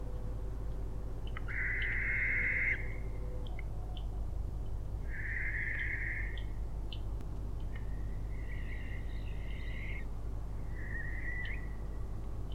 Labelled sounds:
Western Barn Owl (Tyto alba)
- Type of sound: flight call
- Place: Arrondissement d'Orléans (near Chécy), Loiret, Centre-Val de Loire, France
- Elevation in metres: 110
- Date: 2023-08-27 23:00